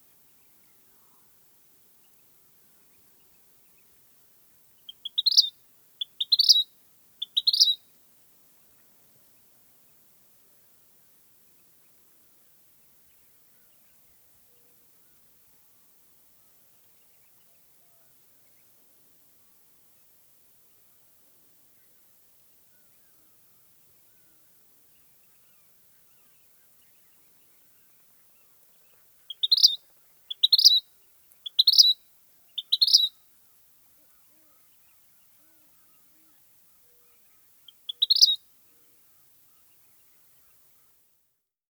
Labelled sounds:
Vermilion Flycatcher (Pyrocephalus obscurus)
- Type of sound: song